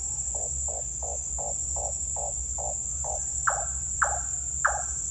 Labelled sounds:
Large-tailed Nightjar (Caprimulgus macrurus)
- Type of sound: call, song
- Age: adult
- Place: Hutan Simpan Banjar Utara, Tanjung Karang, Selangor, Malaysia
- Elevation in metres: 0
- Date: 2020-03-28 06:00